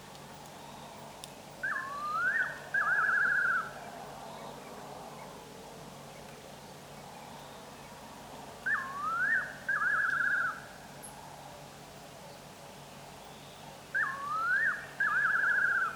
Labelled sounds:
Fiery-necked Nightjar (Caprimulgus pectoralis)
- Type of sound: call